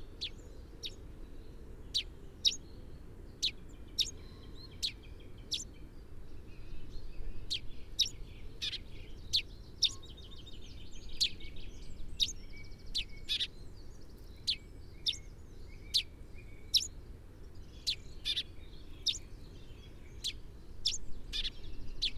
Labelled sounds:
Eurasian Tree Sparrow (Passer montanus)
- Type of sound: call